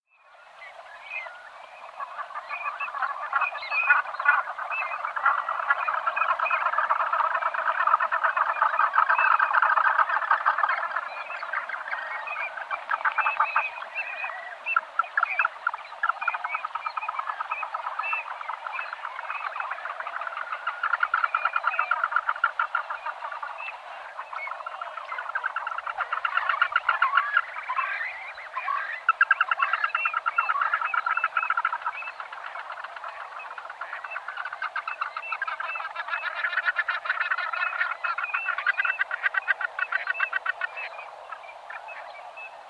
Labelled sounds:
Andean Goose (Chloephaga melanoptera)
- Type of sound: call
- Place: Conococha lake, Ancash, Peru
- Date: 2008-07-27 06:30
- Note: ID certainty 100%. (Archiv. tape 532 side A track 164 seq. A)